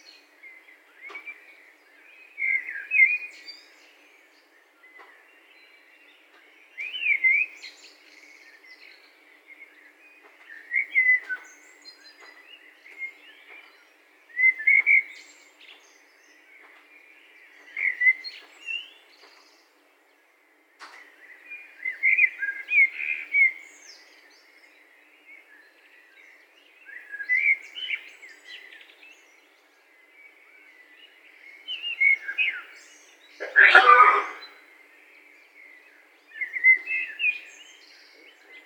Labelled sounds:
Common Blackbird (Turdus merula)
- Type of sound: song